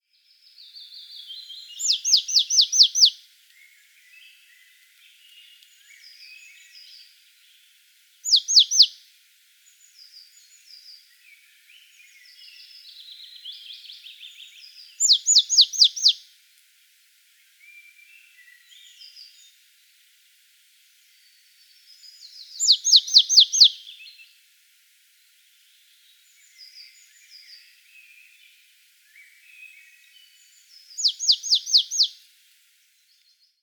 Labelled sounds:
Marsh Tit (Poecile palustris)
- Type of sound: song
- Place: Germany Kreistannen-Sued, Weddingstedt, Dithmarschen, Schleswig-Holstein, Germany
- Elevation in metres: 10
- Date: 2013-04-25 11:40